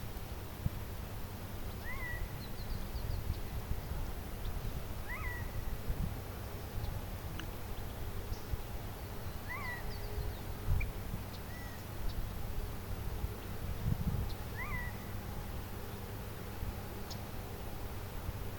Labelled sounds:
Gambel's Quail (Callipepla gambelii)
- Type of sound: song
- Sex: male
- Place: Blythe, Riverside County, California, United States
- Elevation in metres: 80
- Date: 2020-03-31 09:00
- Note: Singing from Mezquite patch other individuals around